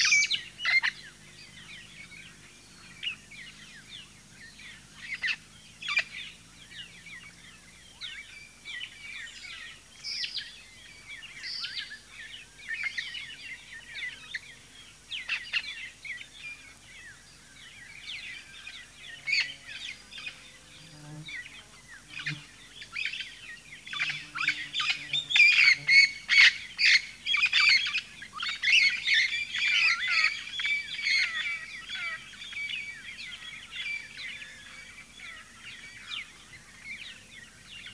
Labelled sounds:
Red-lored Amazon (Amazona autumnalis)
- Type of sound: call